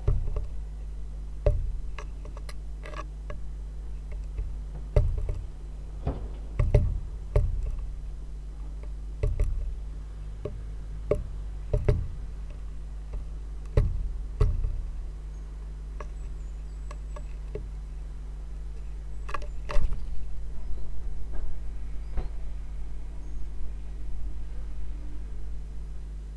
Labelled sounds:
Great Spotted Woodpecker (Dendrocopos major)
- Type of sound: alarm call